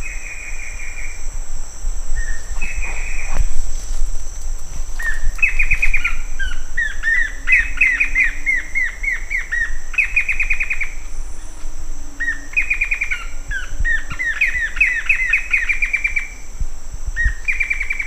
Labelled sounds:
Blackish Antbird (Cercomacroides nigrescens)